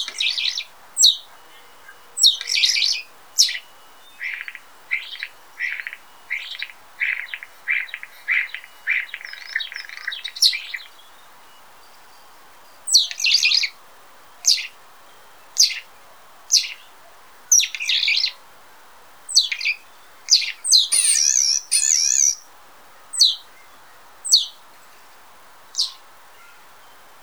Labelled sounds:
Common Starling (Sturnus vulgaris)